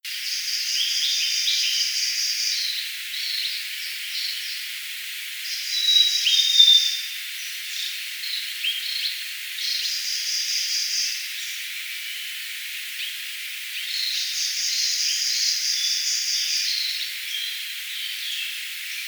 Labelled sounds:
Chapin's Apalis (Apalis chapini)
- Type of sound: song
- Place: Ndundulu, Udzungwa Mts, Iringa Region, Tanzania
- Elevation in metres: 1520
- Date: 1991-07-30 07:04
- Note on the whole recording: A bit weak and in the background together with other species but listen for the 12 song sequences of a fast "rattling"